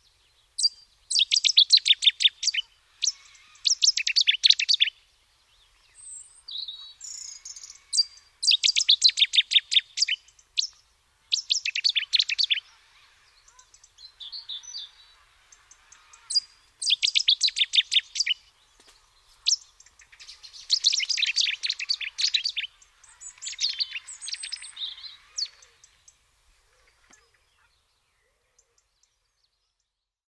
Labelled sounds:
Cetti's Warbler (Cettia cetti)
- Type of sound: song